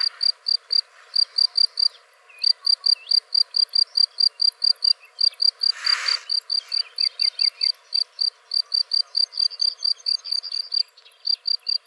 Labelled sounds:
Field Cricket (Gryllus campestris)
- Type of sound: song